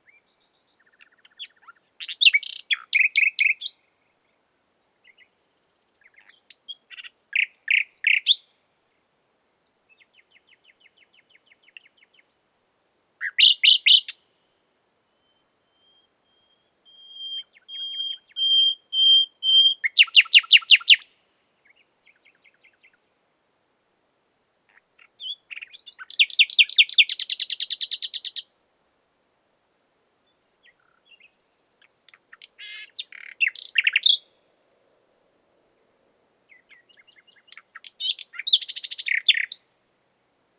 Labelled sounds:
Common Nightingale (Luscinia megarhynchos)
- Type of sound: song